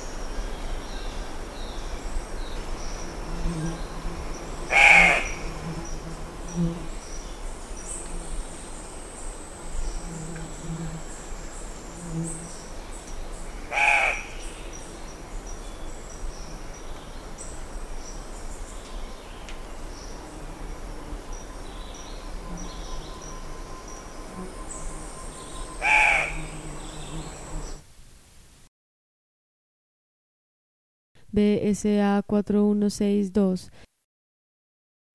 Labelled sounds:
Andean Cock-of-the-rock (Rupicola peruvianus)